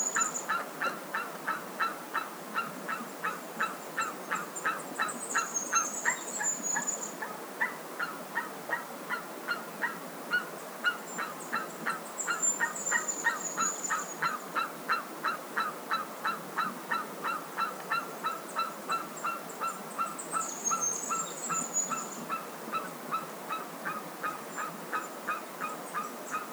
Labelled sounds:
Andean Guan (Penelope montagnii)
- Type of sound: call